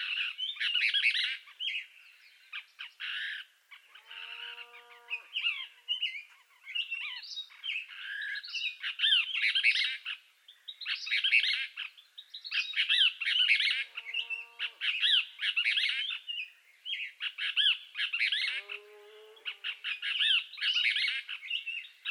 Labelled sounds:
Cassin's Kingbird (Tyrannus vociferans)
- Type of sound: dawn song